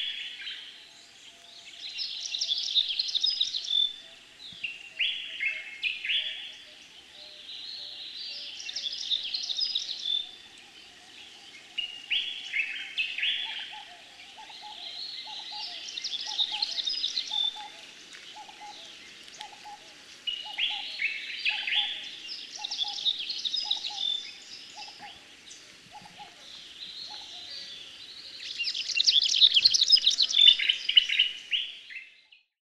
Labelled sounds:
Brown-rumped Bunting (Emberiza affinis)
- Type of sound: song